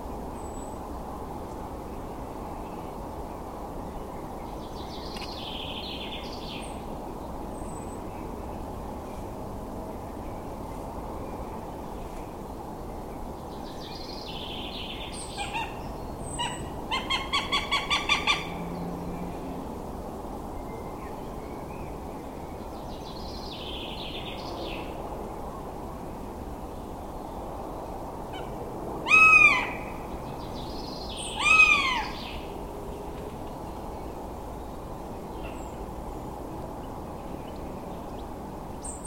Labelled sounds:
Northern Goshawk (Accipiter gentilis)
- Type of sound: call